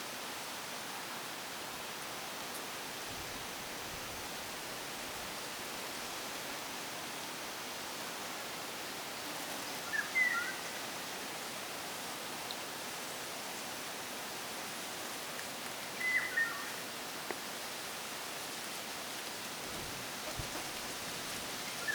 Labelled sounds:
Eurasian Golden Oriole (Oriolus oriolus)
- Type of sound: song